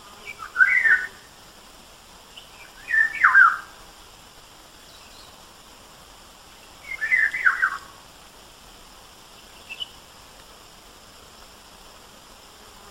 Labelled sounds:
Eurasian Golden Oriole (Oriolus oriolus)
- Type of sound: song